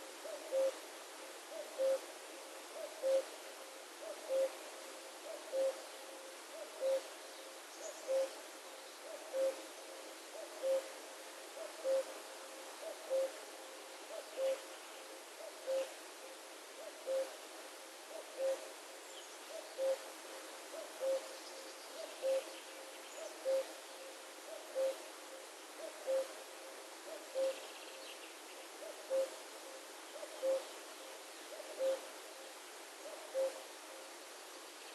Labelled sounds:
Common Cuckoo (Cuculus canorus)
- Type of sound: song